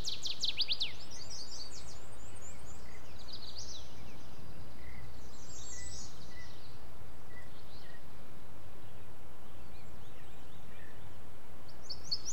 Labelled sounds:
Northern Waterthrush (Parkesia noveboracensis)
- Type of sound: song